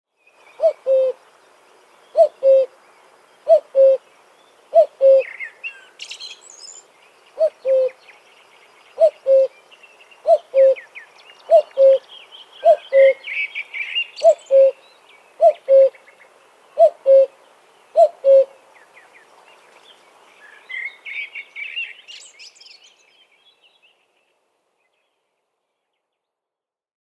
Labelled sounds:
Common Cuckoo (Cuculus canorus)
- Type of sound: song
- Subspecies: canorus
- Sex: male
- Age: adult
- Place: Kraków, Kraków, Małopolskie, Poland
- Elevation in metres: 200
- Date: 2022-06-19 20:00